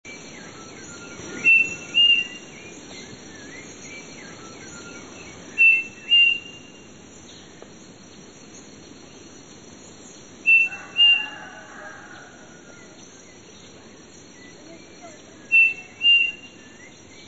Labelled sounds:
Striped Cuckoo (Tapera naevia)
- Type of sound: song
- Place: Boraceia Biological Station, SP state, Brazil
- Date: 1997-09-05